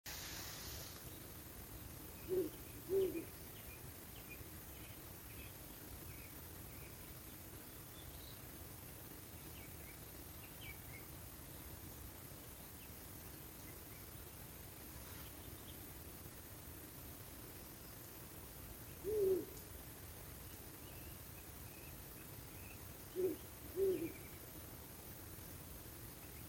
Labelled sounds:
Ural Owl (Strix uralensis)
- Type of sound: song
- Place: Majtjärn, Venjan, Mora Municipality, Dalarnas län, Sweden
- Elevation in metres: 280
- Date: 2021-07-05 01:38